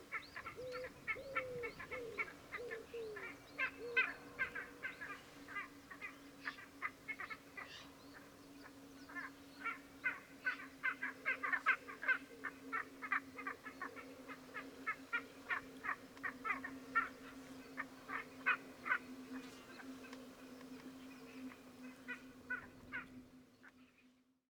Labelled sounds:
Spanish Imperial Eagle (Aquila adalberti)